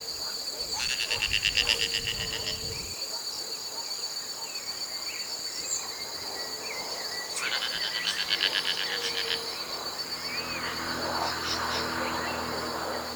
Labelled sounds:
Snail Kite (Rostrhamus sociabilis)
- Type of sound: call
- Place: Campo Mourão, Paraná, Brazil
- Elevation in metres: 650
- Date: 2015-10-20 07:00